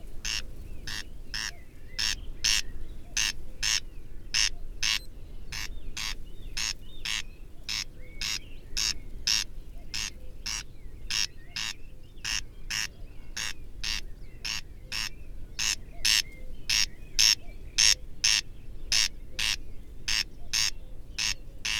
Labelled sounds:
Corn Crake (Crex crex)
- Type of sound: song